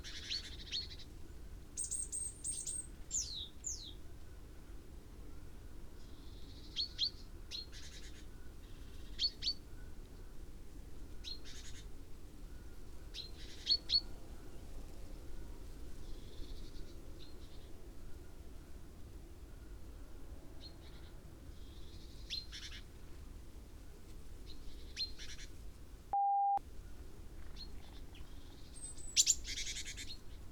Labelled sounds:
Great Tit (Parus major)